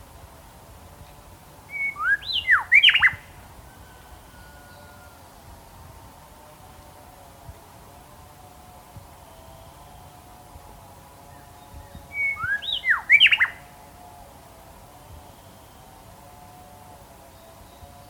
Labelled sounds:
Whiskered Wren (Pheugopedius mystacalis)
- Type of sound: song